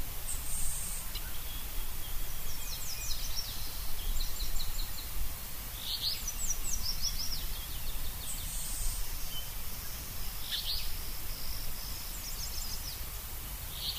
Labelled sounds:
Alder Flycatcher (Empidonax alnorum)
- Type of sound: song